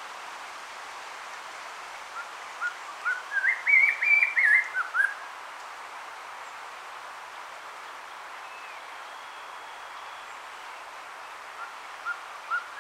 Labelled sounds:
Rüppell's Robin-Chat (Cossypha semirufa)
- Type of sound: song